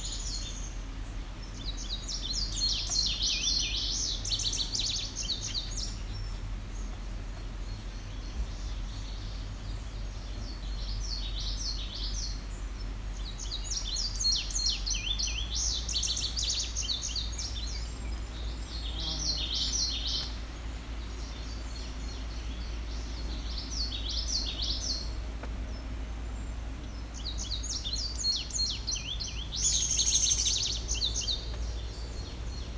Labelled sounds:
Indigo Bunting (Passerina cyanea)
- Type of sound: song